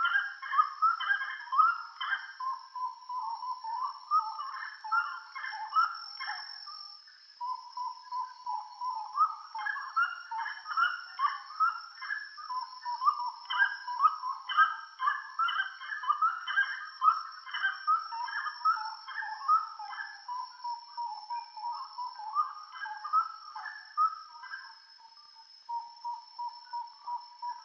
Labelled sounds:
Grey-cowled Wood Rail (Aramides cajaneus)